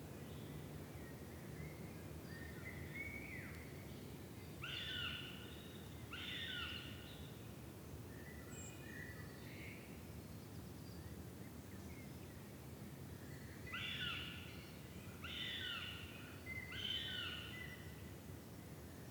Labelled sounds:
Northern Goshawk (Accipiter gentilis)